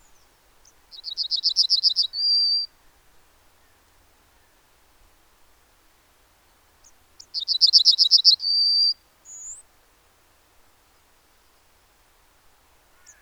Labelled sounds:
Yellowhammer (Emberiza citrinella)